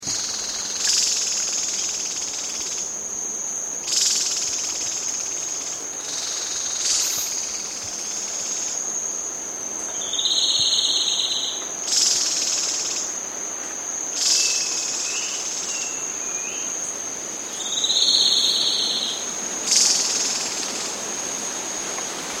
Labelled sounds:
Scalloped Antbird (Myrmoderus ruficauda)
- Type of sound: call, song
- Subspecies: soror
- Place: Estação Ecológica de Murici, Alagoas, Brazil
- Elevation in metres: 110
- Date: 2014-01-28 08:00